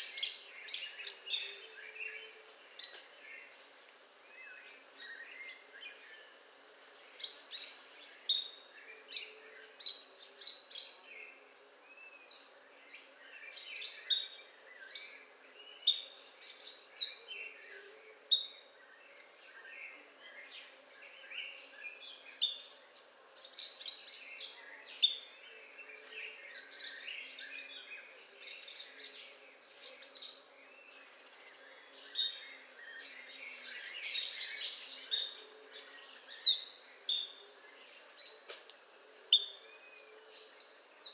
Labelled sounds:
Streak-backed Oriole (Icterus pustulatus)